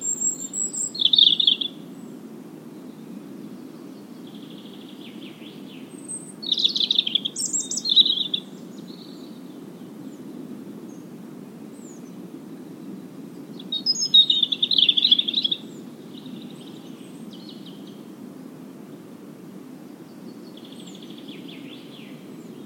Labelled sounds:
European Robin (Erithacus rubecula)
- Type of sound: song